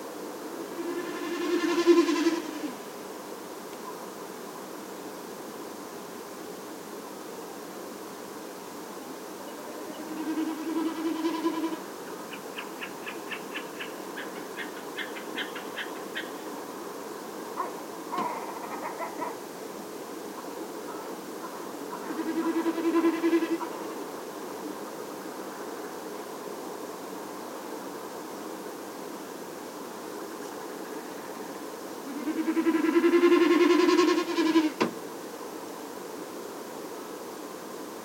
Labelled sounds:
Common Snipe (Gallinago gallinago)